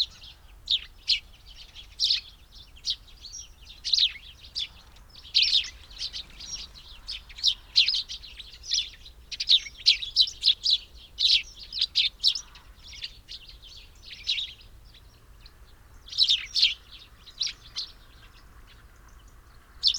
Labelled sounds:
Eurasian Tree Sparrow (Passer montanus)
- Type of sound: call